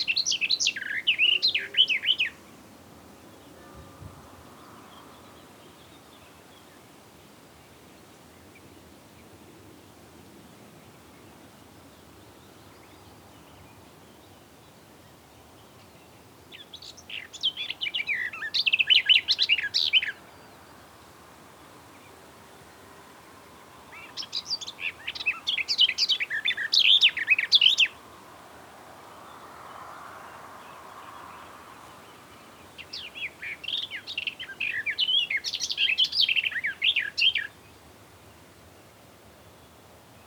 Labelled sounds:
Garden Warbler (Sylvia borin)
- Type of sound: song